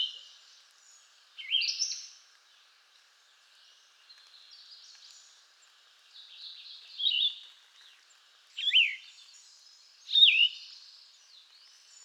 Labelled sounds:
Yellow-throated Vireo (Vireo flavifrons)
- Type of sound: song